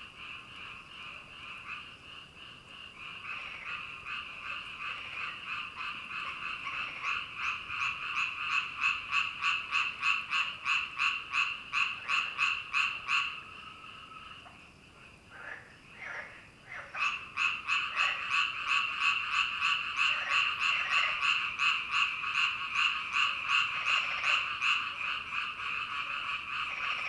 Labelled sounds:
Lemon-Yellow Tree Frog (Hyla savignyi)
- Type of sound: advertisement call